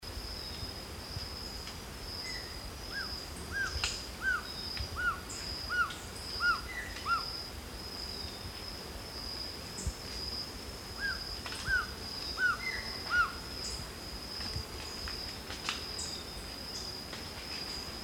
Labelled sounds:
Masked Trogon (Trogon personatus)
- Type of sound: song, song of male
- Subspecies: sanctaemartae
- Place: Magdalena: San Lorenzo ridge, Sierra Nevada de Santa Marta, Colombia
- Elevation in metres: 1800
- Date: 2007-02-08 09:00